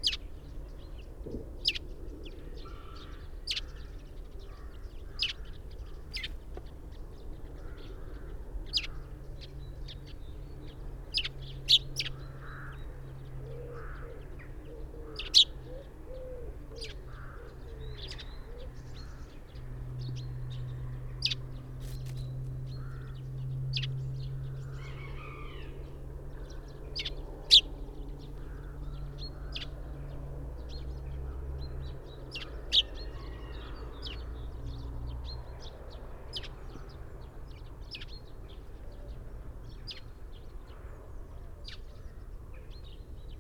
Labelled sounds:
Eurasian Tree Sparrow (Passer montanus)
- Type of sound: call